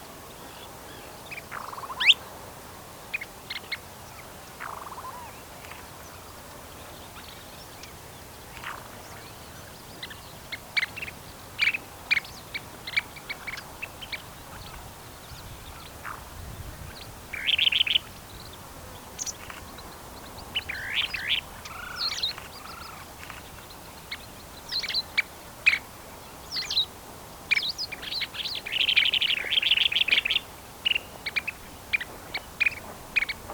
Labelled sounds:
Kentish Plover (Charadrius alexandrinus)
- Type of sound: call